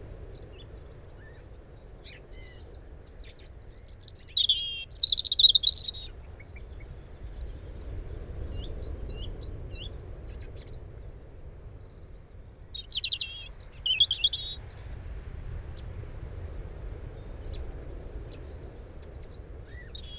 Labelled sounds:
European Robin (Erithacus rubecula)
- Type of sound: song